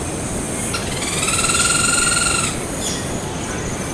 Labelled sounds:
Sepia-capped Flycatcher (Leptopogon amaurocephalus)
- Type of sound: song
- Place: PP Urugua-i, Misiones, Argentina
- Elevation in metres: 320
- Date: 2018-12-01 18:00